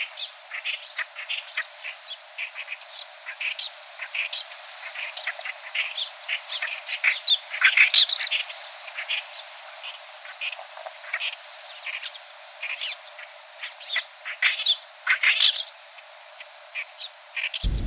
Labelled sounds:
Clamorous Reed Warbler (Acrocephalus stentoreus)
- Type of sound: song